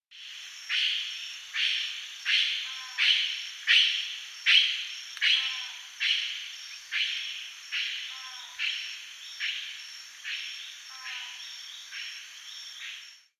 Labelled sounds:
Blue-headed Parrot (Pionus menstruus)